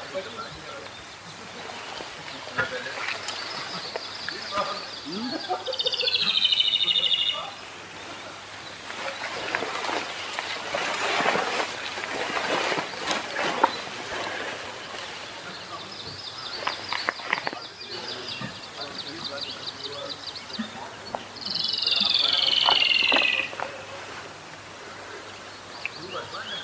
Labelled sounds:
Rufous-tailed Robin (Larvivora sibilans)
- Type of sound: song